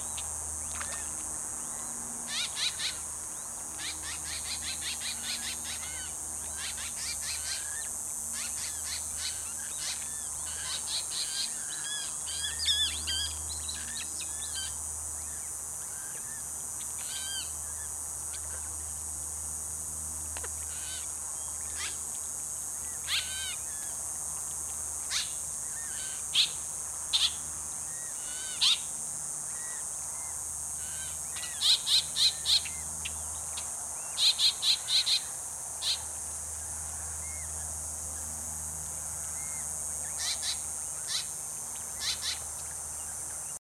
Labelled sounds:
Great-tailed Grackle (Quiscalus mexicanus)
- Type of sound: call